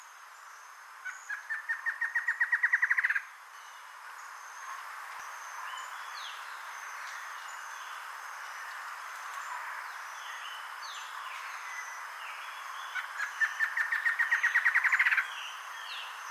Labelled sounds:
Bolivian Slaty Antshrike (Thamnophilus sticturus)
- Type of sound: song
- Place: Jardin Botanico Santa Cruz, Bolivia
- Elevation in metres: 400
- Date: 2015-05-02 07:30